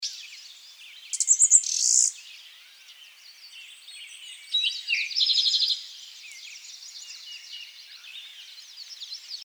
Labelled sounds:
Blue-winged Warbler (Vermivora cyanoptera)
- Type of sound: song
- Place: Van Ness Rd, Sussex Co., NJ, United States
- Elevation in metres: 200
- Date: 2012-05-15 15:45
- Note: Natural B song from shrubs about 1.5m up at edge of field